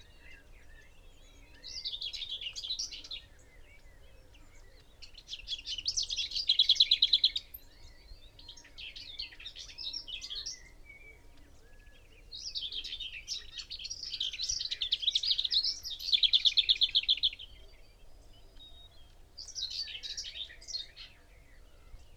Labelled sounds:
Lesser Whitethroat (Curruca curruca)
- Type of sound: song